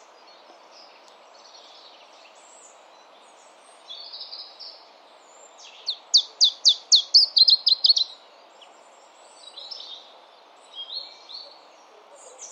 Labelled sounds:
Iberian Chiffchaff (Phylloscopus ibericus)
- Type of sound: song